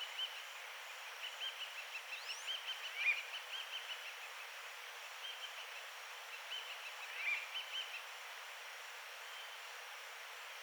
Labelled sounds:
Roadside Hawk (Rupornis magnirostris)
- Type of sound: song